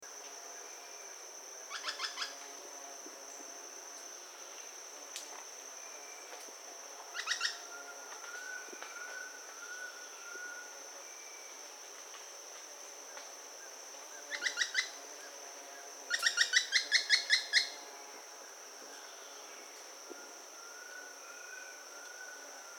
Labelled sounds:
Buff-throated Tody-Tyrant (Hemitriccus rufigularis)
- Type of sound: call, song, song or call?
- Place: Ridge about 40-50km from Atalaya by road., Peru
- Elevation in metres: 1100
- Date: 2013-09-26 09:32